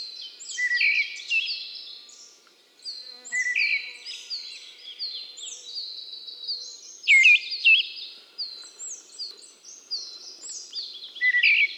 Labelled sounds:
Eyebrowed Thrush (Turdus obscurus)
- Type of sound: song